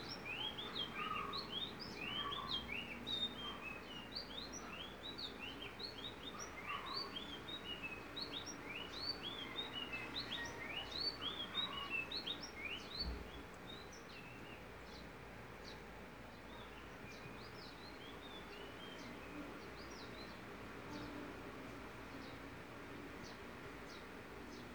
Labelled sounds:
Philippine Magpie-Robin (Copsychus mindanensis)
- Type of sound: song